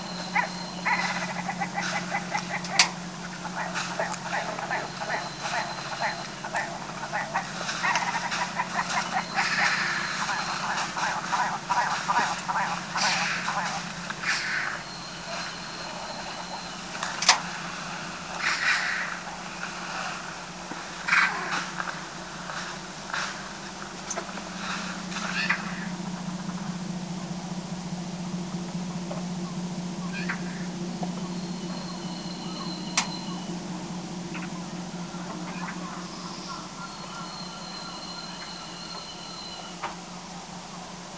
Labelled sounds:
Eurasian Magpie (Pica pica)